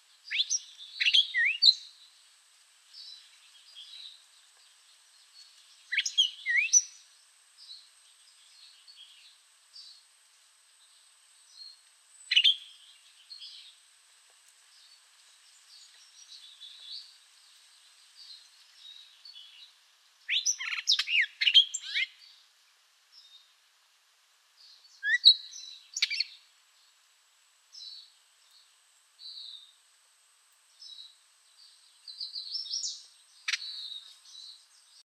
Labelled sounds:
Hooded Oriole (Icterus cucullatus)